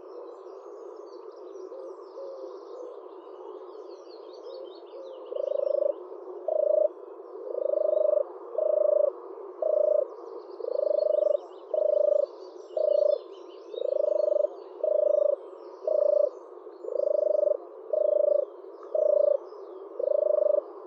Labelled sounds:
European Turtle Dove (Streptopelia turtur)